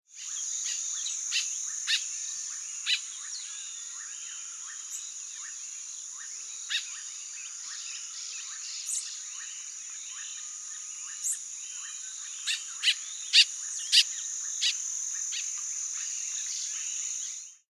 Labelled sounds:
Scarlet-rumped Tanager (Ramphocelus passerinii)
- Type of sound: call
- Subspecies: costaricensis
- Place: Esquinas lodge, Piedras Blancas NP, Puntarenas, Costa Rica
- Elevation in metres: 100
- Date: 2010-03-21 15:00